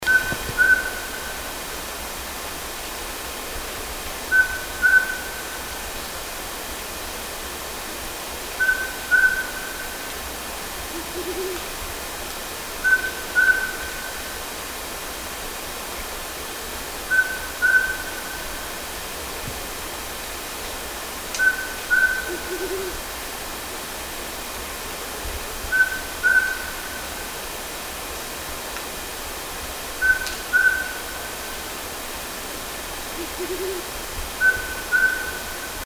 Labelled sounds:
Mountain Scops Owl (Otus spilocephalus)
- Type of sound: song
- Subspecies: spilocephalus
- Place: Zhemgang, Bhutan
- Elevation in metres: 1900
- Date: 2012-11-11 04:00